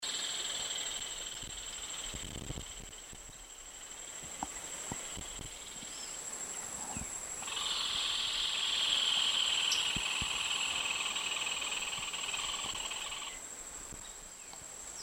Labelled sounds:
White-throated Crake (Laterallus albigularis)
- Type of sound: song
- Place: Refigio Bartola, Rio San Juan, Nicaragua
- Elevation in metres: 90
- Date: 2014-07-29 17:30